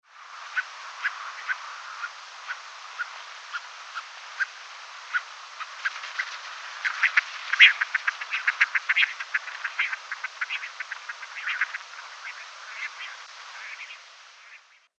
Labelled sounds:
Crested Duck (Lophonetta specularioides)
- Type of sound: song
- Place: Parinacota, XV Region, Chile
- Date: 2001-07-30